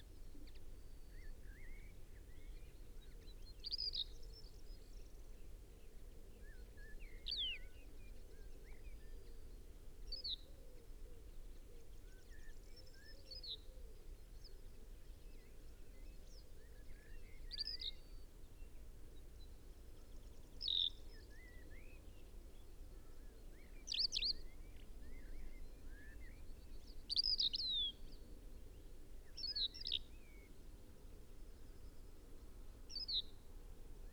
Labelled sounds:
Eurasian Skylark (Alauda arvensis)